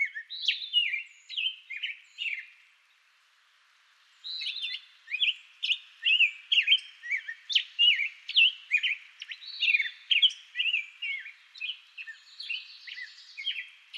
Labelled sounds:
Black-headed Grosbeak (Pheucticus melanocephalus)
- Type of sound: song